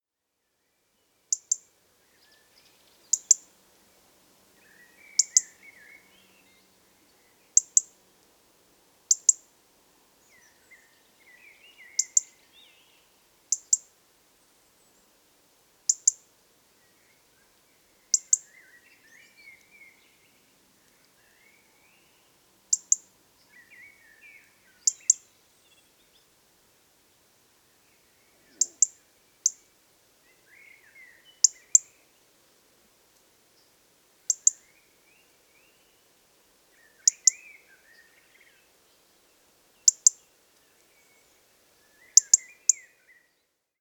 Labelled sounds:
European Robin (Erithacus rubecula)
- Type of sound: alarm call, call
- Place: Hammervatnet, Levanger, Nord-Trøndelag, Norway
- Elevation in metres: 30
- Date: 2015-05-15 19:00